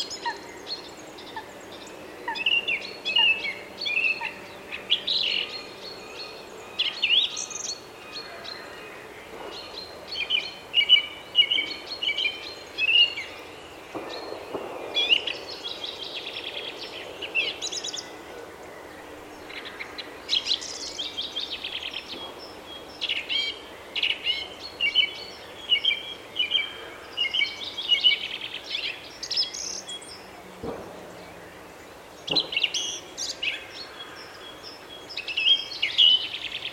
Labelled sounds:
Song Thrush (Turdus philomelos)
- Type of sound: song